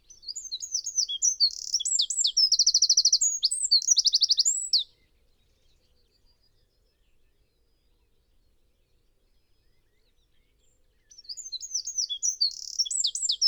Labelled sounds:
Eurasian Wren (Troglodytes troglodytes)
- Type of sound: song